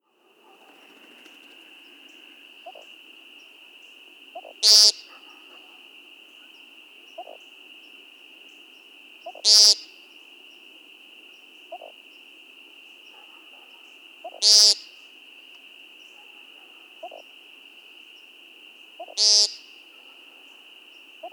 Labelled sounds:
American Woodcock (Scolopax minor)
- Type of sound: call, flight call, song
- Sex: male
- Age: adult
- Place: Scott (near The Plains), Fauquier County, Virginia, United States
- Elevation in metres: 220
- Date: 2020-03-12 19:45
- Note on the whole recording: lekking song and full flight display (contiguous) Field number: US2020 JRS 05